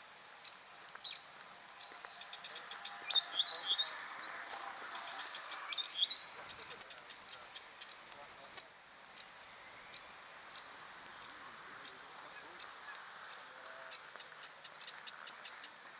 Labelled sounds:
Blyth's Reed Warbler (Acrocephalus dumetorum)
- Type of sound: song